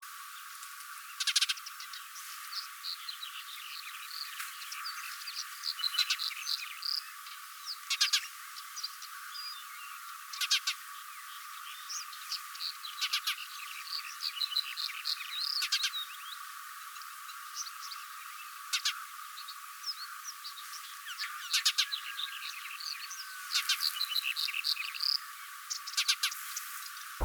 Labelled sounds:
House Sparrow (Passer domesticus)
- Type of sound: call
- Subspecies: bactrianus
- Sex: female
- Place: Kazminwody, Saryagash District, South Kazakhstan, Kazakhstan
- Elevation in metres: 360
- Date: 2014-05-13 05:00